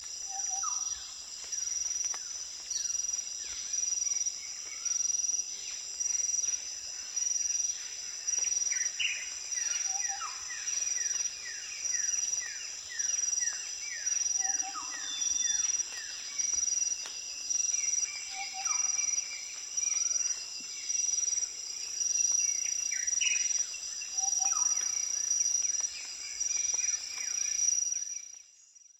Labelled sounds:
Western Oriole (Oriolus brachyrynchus)
- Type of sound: song
- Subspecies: brachyrynchus
- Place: Parc National de la Forêt de Taï, Ivory Coast
- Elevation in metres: 130
- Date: 2018-04-15 07:30